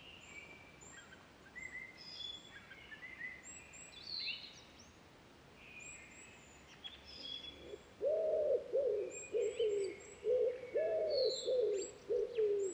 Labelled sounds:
Common Wood Pigeon (Columba palumbus)
- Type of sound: song